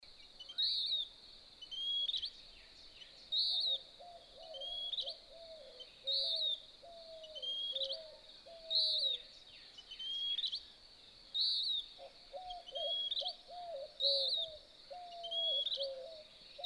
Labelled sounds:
Western Wood Pewee (Contopus sordidulus)
- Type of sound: dawn song
- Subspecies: veliei
- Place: Portal, Arizona, United States
- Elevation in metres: 1400
- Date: 2012-06-16 04:35
- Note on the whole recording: 2nd recording of this individual on this date, the 2nd part of a divided cut